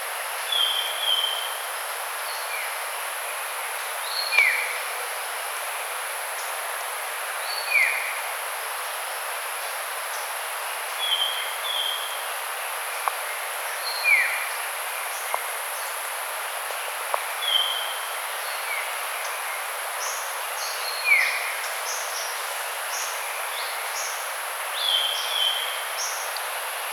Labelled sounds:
Waller's Starling (Onychognathus walleri)
- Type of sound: song